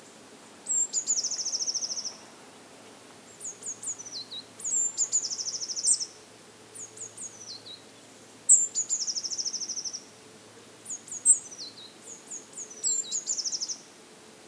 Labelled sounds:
Eurasian Blue Tit (Cyanistes caeruleus)
- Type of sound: call
- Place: Bensafrim, Lagos, Faro, Portugal
- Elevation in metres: 160
- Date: 2020-11-12 09:30